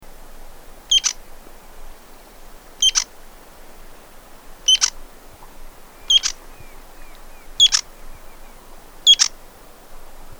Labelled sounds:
Grey-backed Tachuri (Polystictus superciliaris)
- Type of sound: song
- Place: Alto Caparaó, Espírito Santo, Brazil
- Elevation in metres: 2600
- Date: 2016-09-23 07:30